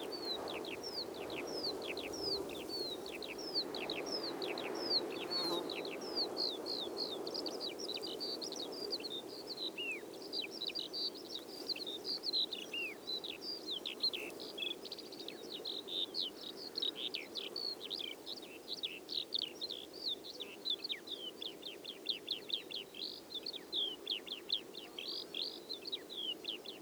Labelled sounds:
Eurasian Skylark (Alauda arvensis)
- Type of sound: song